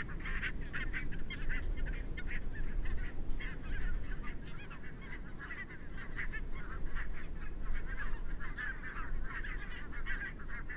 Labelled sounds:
Barnacle Goose (Branta leucopsis)